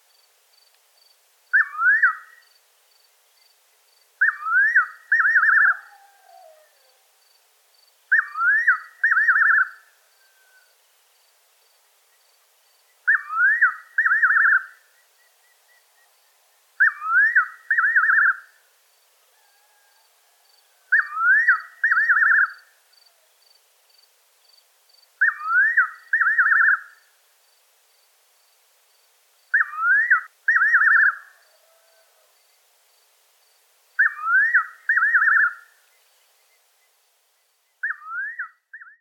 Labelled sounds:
Fiery-necked Nightjar (Caprimulgus pectoralis)
- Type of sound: call